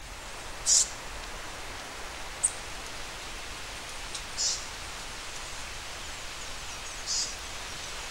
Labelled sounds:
Red-legged Honeycreeper (Cyanerpes cyaneus)
- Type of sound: call
- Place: Lacanja, Chiapas, Mexico
- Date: 2003-04-09 17:00
- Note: ID certainty 100%. (Archiv. tape 163 side A track 41 seq. A)